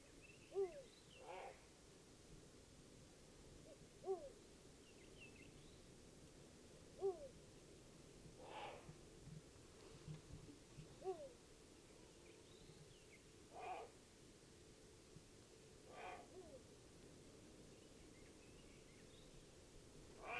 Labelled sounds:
Pharaoh Eagle-Owl (Bubo ascalaphus)
- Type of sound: call, song
- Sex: female, male
- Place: Tata, Souss Massa, Morocco
- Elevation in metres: 500
- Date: 2019-02-02 19:00
- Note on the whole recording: male song and female call